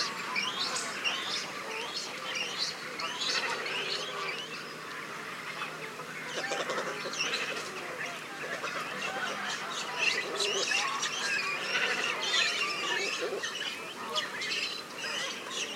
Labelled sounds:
Great Cormorant (Phalacrocorax carbo)
- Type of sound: call